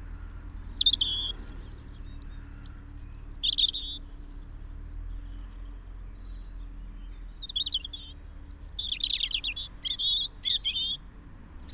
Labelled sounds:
European Robin (Erithacus rubecula)
- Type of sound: song